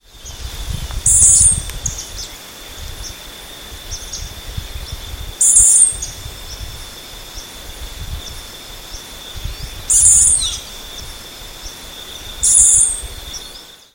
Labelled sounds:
Uniform Finch (Haplospiza unicolor)
- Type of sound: song
- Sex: male
- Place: Hotel Donati, Itatiaia NP, Rio de Janeiro state, Brazil
- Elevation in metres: 950
- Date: 2014-01-10 09:00